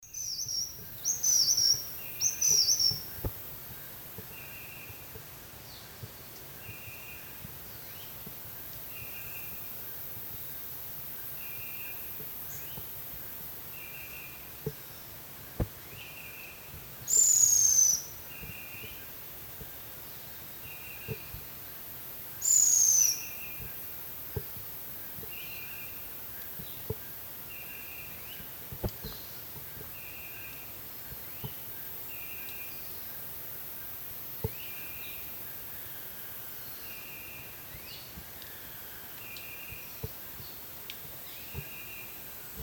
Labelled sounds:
White-whiskered Puffbird (Malacoptila panamensis)
- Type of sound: call
- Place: Pipeline Road, Panama
- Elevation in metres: 70
- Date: 2012-03-17